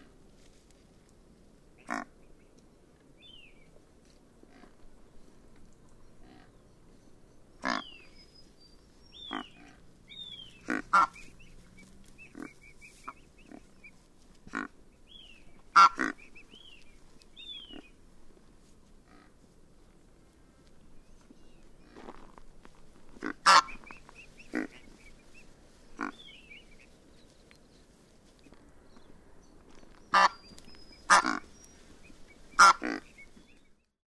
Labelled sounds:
Cape Barren Goose (Cereopsis novaehollandiae)
- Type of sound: call